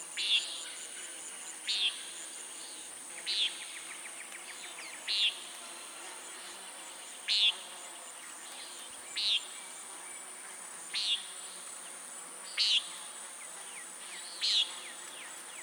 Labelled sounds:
Common Nighthawk (Chordeiles minor)
- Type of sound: flight call